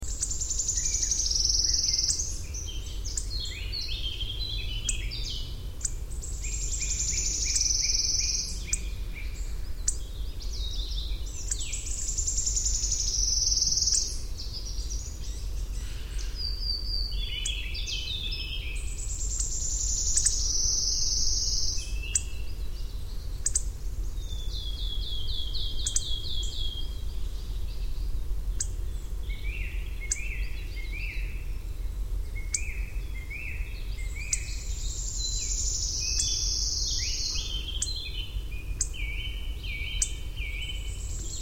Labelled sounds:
Hawfinch (Coccothraustes coccothraustes)
- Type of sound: Call
- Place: Acres Down, United Kingdom
- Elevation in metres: 88
- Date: 2010-05-22 07:45